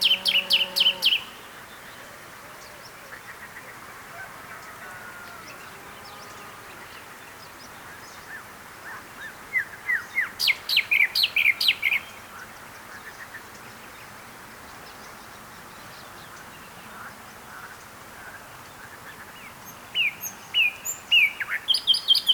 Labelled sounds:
Common Nightingale (Luscinia megarhynchos)